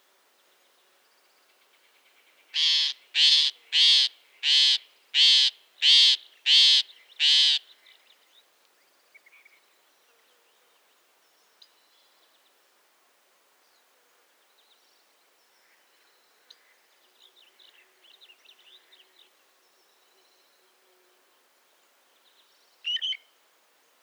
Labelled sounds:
Loggerhead Shrike (Lanius ludovicianus)